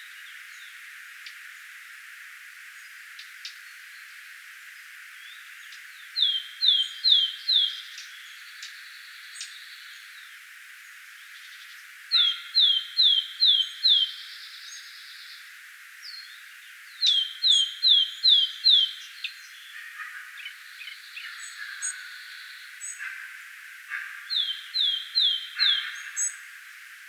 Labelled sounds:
Willow Tit (Poecile montanus)
- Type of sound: song